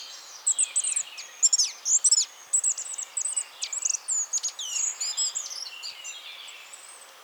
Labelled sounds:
Goldcrest (Regulus regulus)
- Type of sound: song
- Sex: male
- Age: adult
- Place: Arrondissement de Montbard (near Pouillenay), Côte-d'Or, Bourgogne-Franche-Comté, France
- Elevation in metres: 400
- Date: 2023-02-22 16:00
- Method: in the hand